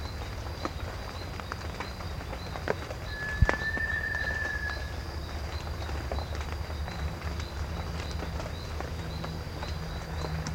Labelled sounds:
Little Tinamou (Crypturellus soui)
- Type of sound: song